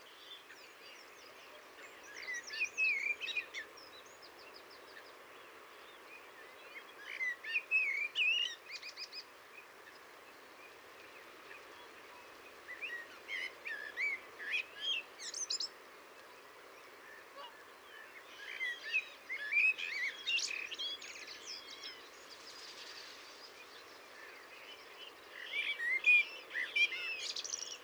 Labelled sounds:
Common Blackbird (Turdus merula)